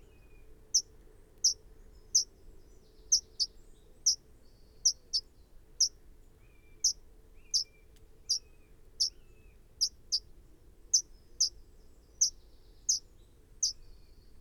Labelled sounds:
Yellowhammer (Emberiza citrinella)
- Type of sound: call